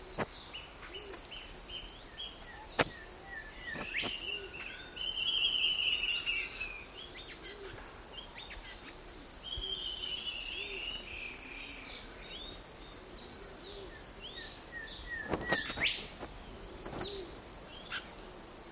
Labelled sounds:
Little Bronze Cuckoo (Chrysococcyx minutillus)
- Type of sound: call
- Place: Mt Taur, ROmang Island, Maluku Barat Daya, Maluku, Indonesia
- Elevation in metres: 400
- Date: 2010-10-15 09:30